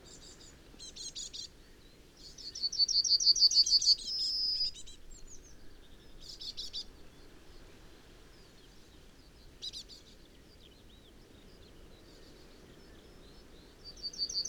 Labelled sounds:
Yellowhammer (Emberiza citrinella)
- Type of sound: song
- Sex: male
- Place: Ryedale District (near West Heslerton), North Yorkshire, England, United Kingdom
- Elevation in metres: 160
- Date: 2014-06-11 06:17